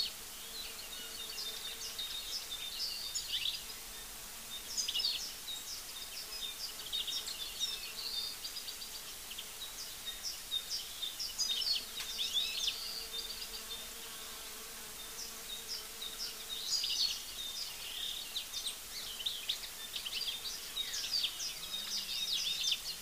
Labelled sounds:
Common Linnet (Linaria cannabina)